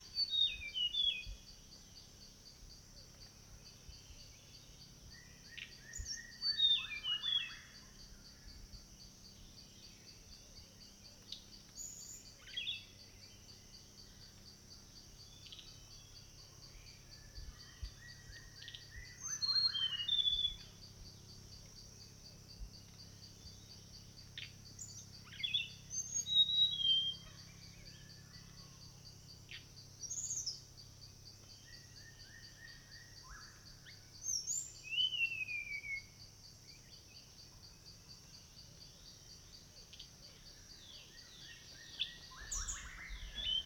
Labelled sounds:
Indochinese Blue Flycatcher (Cyornis sumatrensis)
- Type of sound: song
- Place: Boeng Char, Sambour, Kratié Province, Cambodia
- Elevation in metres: 60
- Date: 2018-05-12 08:00